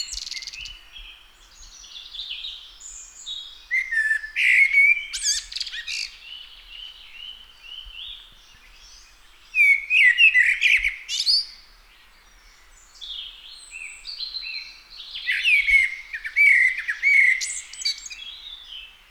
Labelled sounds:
Common Blackbird (Turdus merula)
- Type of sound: song